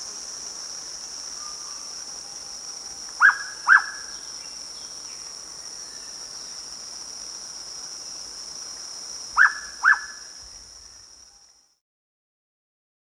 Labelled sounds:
Hooded Pitta (Pitta sordida)
- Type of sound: song